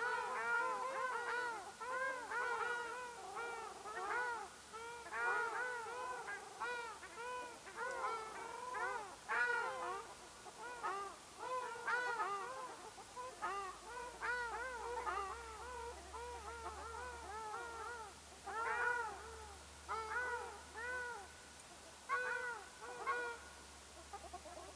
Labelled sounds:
Ruddy Shelduck (Tadorna ferruginea)
- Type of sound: call